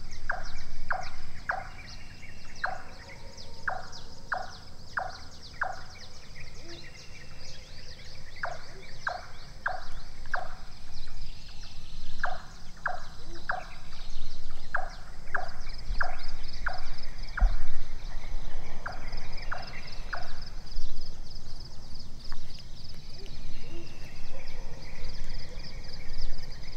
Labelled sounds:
Large-tailed Nightjar (Caprimulgus macrurus)
- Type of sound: song